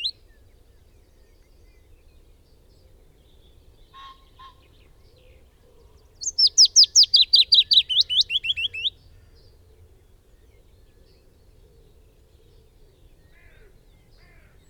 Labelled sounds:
Willow Warbler (Phylloscopus trochilus)
- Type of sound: song